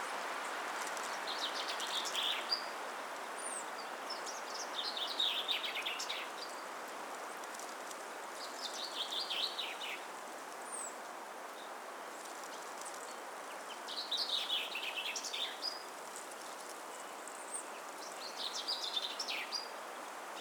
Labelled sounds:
Common Chaffinch (Fringilla coelebs)
- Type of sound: song